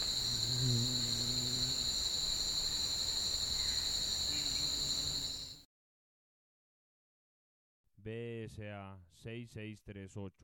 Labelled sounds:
Pavonine Quetzal (Pharomachrus pavoninus)